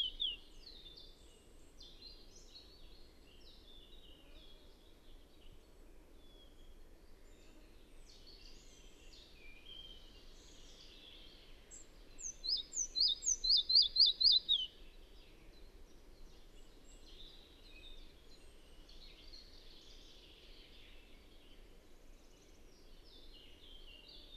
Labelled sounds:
Red-breasted Flycatcher (Ficedula parva)
- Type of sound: song